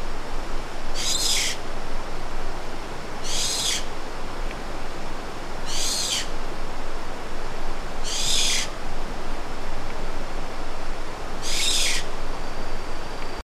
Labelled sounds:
Sulawesi Masked Owl (Tyto rosenbergii)
- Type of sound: song